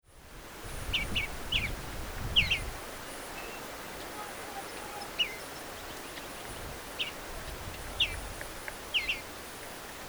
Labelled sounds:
Western Bluebird (Sialia mexicana)
- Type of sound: song
- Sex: male
- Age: adult
- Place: Clayton, Contra Costa County, California, United States
- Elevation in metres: 200
- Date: 2021-05-29 12:30
- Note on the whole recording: Male giving song phases similar to dawn song but longer intervals, from one location in grassland below large, lone oak. Recorded from1218-1234 hours when he flew off about 200 ft. and was silent. May have been singing prior to me hearing him. Windy and sunny. Did not see female or young. I have only heard this once before at mid-day. Amplified and edited in Audacity with high pass filter